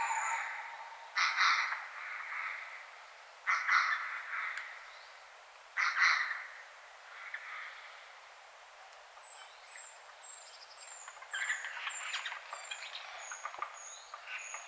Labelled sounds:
Eurasian Jay (Garrulus glandarius)